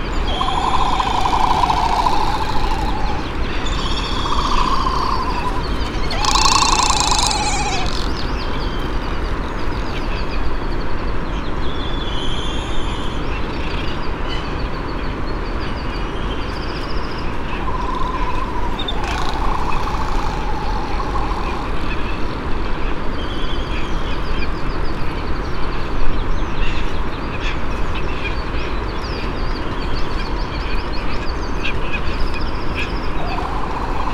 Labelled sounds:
Great Frigatebird (Fregata minor)